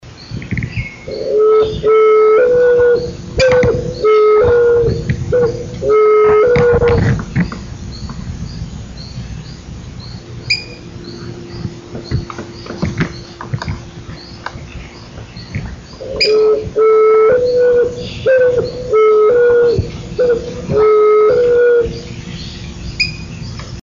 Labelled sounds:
West Peruvian Dove (Zenaida meloda)
- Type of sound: song
- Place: Qda. Negrahuasi, Refugio de Vida Silvestre Laquipampa, Peru
- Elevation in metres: 600
- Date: 2007-12-19 07:00